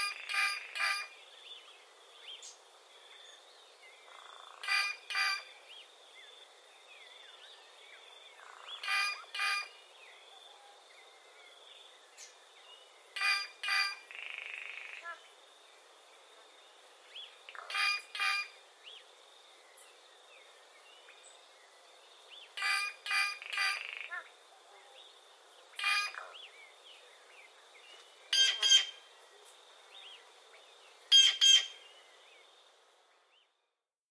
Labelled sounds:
Inca Jay (Cyanocorax yncas)
- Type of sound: call